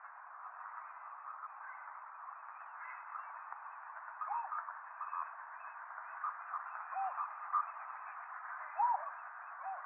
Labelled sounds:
Common Merganser (Mergus merganser)
- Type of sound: flight call
- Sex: male
- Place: Radonvilliers, Aube, Grand Est, France
- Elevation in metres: 140
- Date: 2022-01-01 00:00